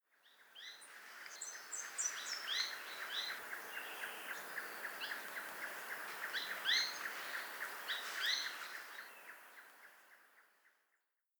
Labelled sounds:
Blackish Tapaculo (Scytalopus latrans)
- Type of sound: song
- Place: Reserva Rio Blanco, Manizales, Colombia
- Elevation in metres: 2600
- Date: 2022-07-06 08:10